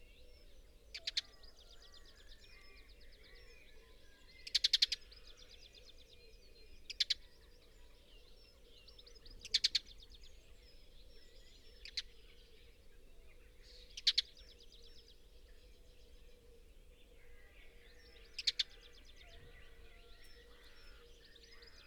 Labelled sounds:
Eurasian Tree Sparrow (Passer montanus)
- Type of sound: call